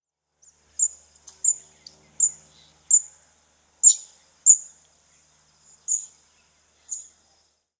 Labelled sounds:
Fiji Parrotfinch (Erythrura pealii)
- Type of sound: flight call
- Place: Nadi, Western Division, Fiji
- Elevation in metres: 0
- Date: 2017-05-09 16:00